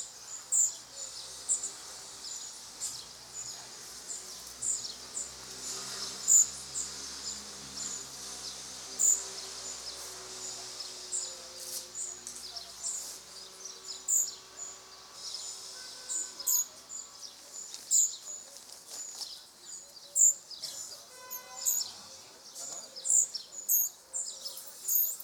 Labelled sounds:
Mediterranean Flycatcher (Muscicapa tyrrhenica)
- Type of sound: call